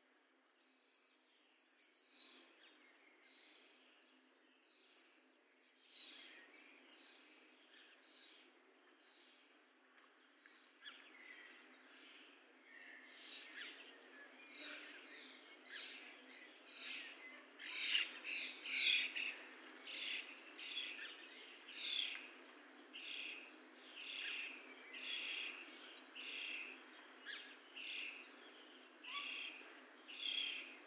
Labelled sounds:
House Sparrow (Passer domesticus)
- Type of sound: call, song
- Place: Bobingen / Schwettinger -in Bayern, Germany
- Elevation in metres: 516
- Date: 2021-05-13